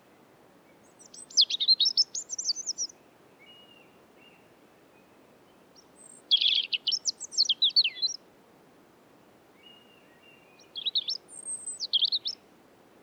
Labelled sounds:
European Robin (Erithacus rubecula)
- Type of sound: song